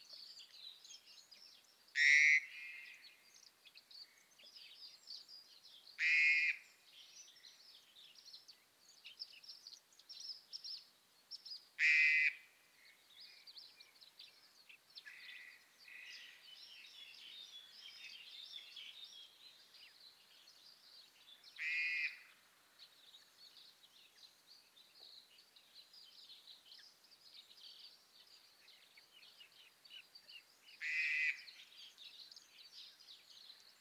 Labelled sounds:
Black-collared Starling (Gracupica nigricollis)